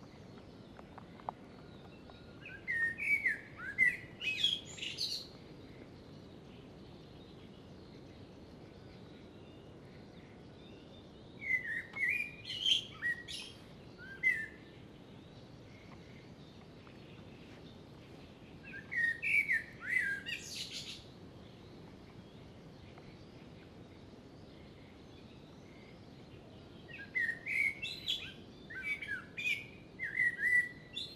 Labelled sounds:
Common Blackbird (Turdus merula)
- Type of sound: song
- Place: Bilyavtsi, Brodivs'kyi district, Lviv Oblast, Ukraine
- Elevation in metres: 200
- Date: 2021-07-04 12:30